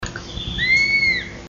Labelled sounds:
Dusky-capped Flycatcher (Myiarchus tuberculifer)
- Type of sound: call
- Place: Quebrada Negrahuasi, Laquipampa, Peru
- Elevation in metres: 600
- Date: 2007-12-19 7:30